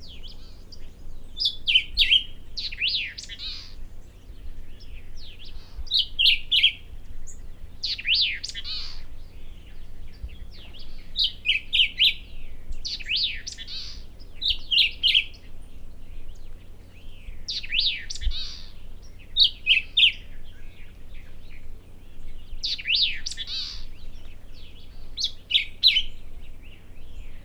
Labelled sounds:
Black-whiskered Vireo (Vireo altiloquus)
- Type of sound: song, quiet calls
- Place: Andros, Bahamas
- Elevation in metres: 10
- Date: 2010-04-29 09:30